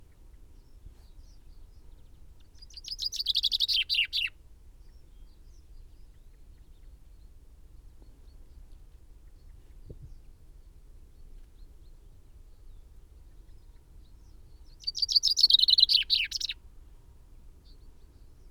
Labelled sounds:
Common Chaffinch (Fringilla coelebs)
- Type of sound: song
- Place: Ryedale (near West Lutton), North Yorkshire, England, United Kingdom
- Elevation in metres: 100
- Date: 2014-03-11 08:05